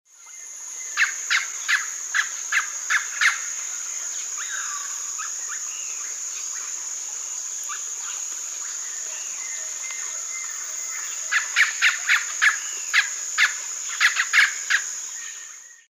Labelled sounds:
Russet-backed Oropendola (Psarocolius angustifrons)
- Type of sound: call
- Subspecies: angustifrons
- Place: Sucumbíos: 'Sacha Lodge', n bank Río Napo, Ecuador
- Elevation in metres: 220